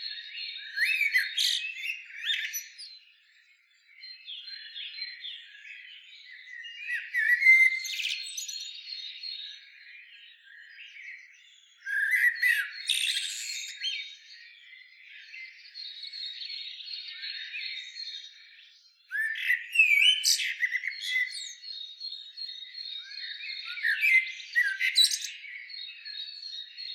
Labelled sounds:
Common Blackbird (Turdus merula)
- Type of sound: song